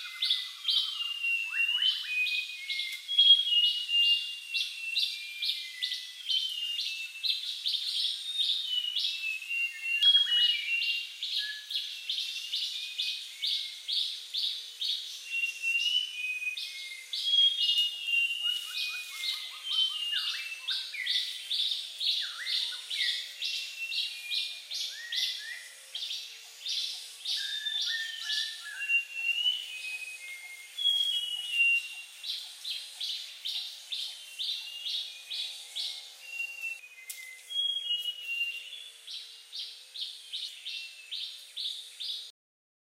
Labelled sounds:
Moustached Babbler (Malacopteron magnirostre)